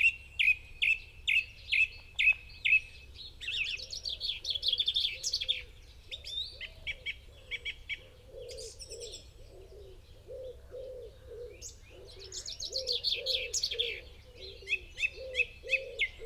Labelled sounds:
Song Thrush (Turdus philomelos)
- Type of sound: song